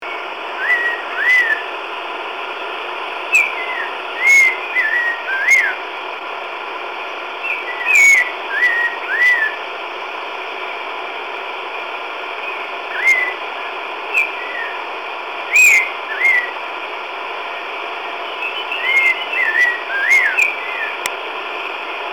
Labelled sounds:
Abbott's Babbler (Malacocincla abbotti)
- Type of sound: song
- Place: Mingaladon Township (near Yangon), Yangon (North), Yangon Region, Myanmar
- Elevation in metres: 40
- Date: 2013-03-14 07:00